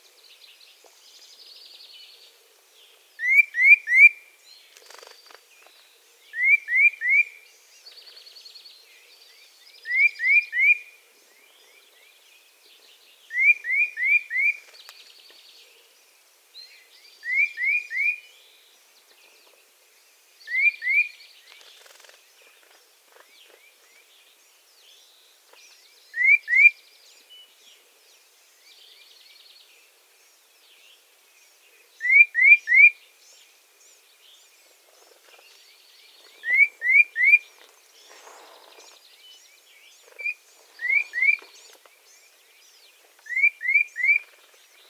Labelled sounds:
Black-crested Titmouse (Baeolophus atricristatus)
- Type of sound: song
- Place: Laguna Meadows Trail, Big Bend National Park, Brewster Co., Texas, United States
- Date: 2009-05-18 07:30